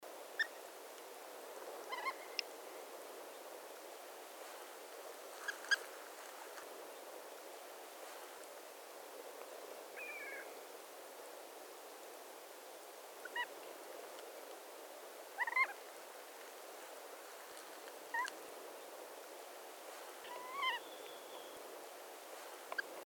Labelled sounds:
Crab-plover (Dromas ardeola)
- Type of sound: call
- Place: Nahud, Al Birk mangroves, Aseer Province, Saudi Arabia
- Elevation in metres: 0
- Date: 2021-12-07 09:47